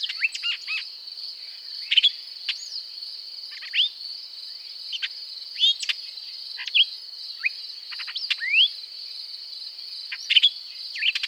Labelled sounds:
Hooded Oriole (Icterus cucullatus)
- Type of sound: dawn song